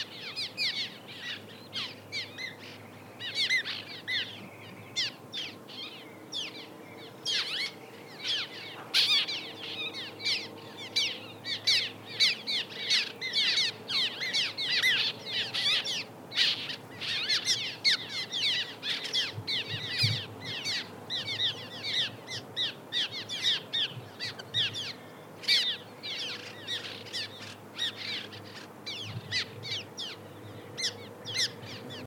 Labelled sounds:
American Cliff Swallow (Petrochelidon pyrrhonota)
- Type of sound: call